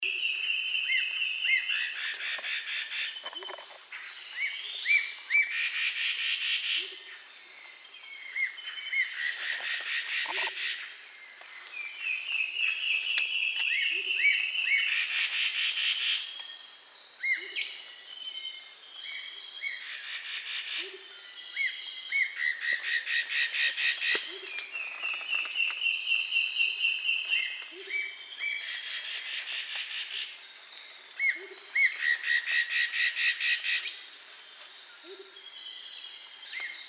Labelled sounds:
Pearly Antshrike (Megastictus margaritatus)
- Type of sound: call, song
- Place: Allpahuayo-Mishana Reserve, Loreto, Peru
- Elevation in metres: 130
- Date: 2013-12-23 06:00